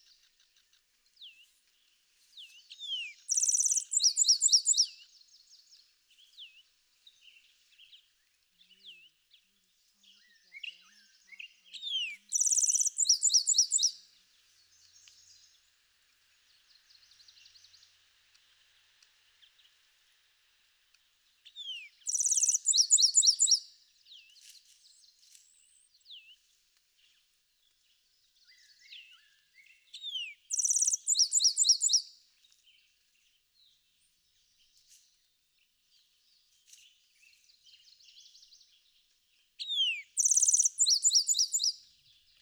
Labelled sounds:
Collared Towhee (Pipilo ocai)
- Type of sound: song